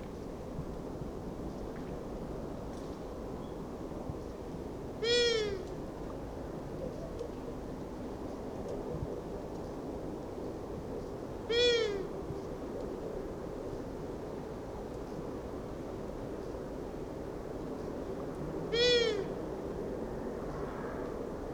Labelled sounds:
Long-eared Owl (Asio otus)
- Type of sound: song